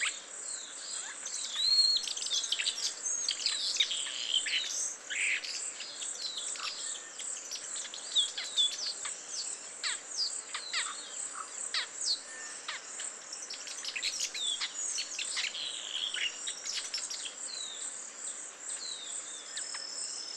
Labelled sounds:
Thick-billed Weaver (Amblyospiza albifrons)